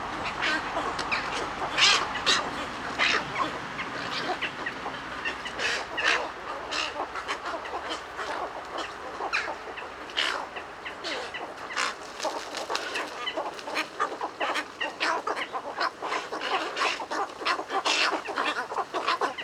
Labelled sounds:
Western Cattle Egret (Bubulcus ibis)